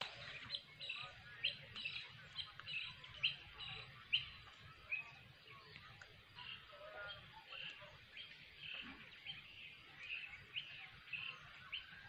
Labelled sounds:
Greater Honeyguide (Indicator indicator)
- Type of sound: subsong
- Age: juvenile
- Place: Mandegee farm, oloitoktok, Kenya
- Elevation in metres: 1500
- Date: 2020-08-27 10:45
- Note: seen in middle branches of a tree near the riverbank